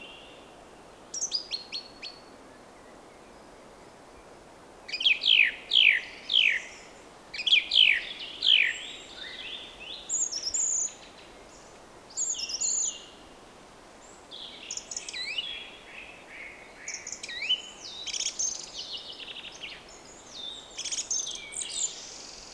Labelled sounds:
Song Thrush (Turdus philomelos)
- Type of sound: song